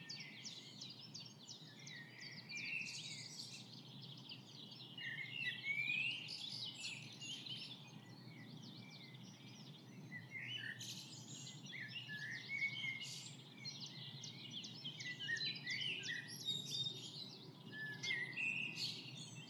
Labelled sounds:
Common Blackbird (Turdus merula)
- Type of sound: song